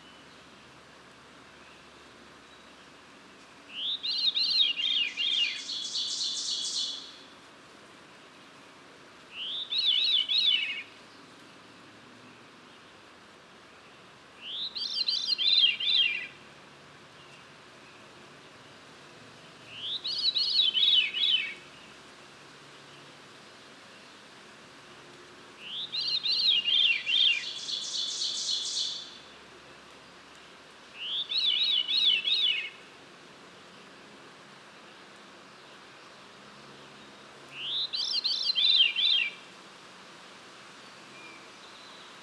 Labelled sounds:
Veery (Catharus fuscescens)
- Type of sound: call